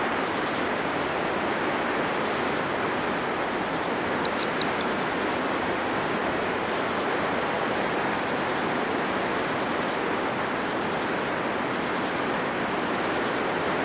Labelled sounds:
Common Sandpiper (Actitis hypoleucos)